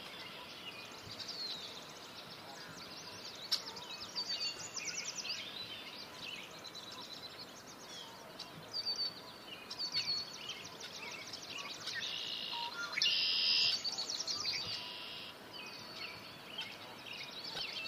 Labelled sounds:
Swamp Sparrow (Melospiza georgiana)
- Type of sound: song